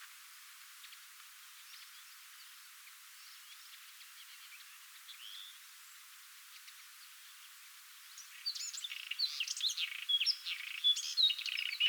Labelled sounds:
White-throated Robin (Irania gutturalis)
- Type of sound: song
- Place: Avlağı, Yahyalı, Kayseri Province, Turkey
- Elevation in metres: 1500
- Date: 2014-04-23 06:30
- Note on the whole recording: Audacity filters high-pass and amplyfy applied. From the same 10 minute recording as in XC184586